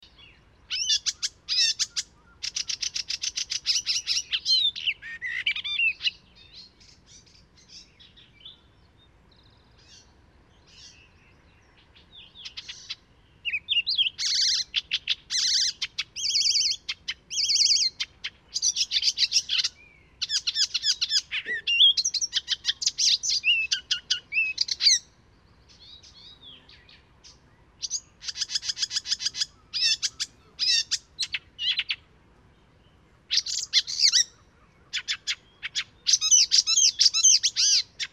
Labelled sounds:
Icterine Warbler (Hippolais icterina)
- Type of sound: song
- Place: Sandvika, Norway
- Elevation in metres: 10
- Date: 2012-06-22 02:53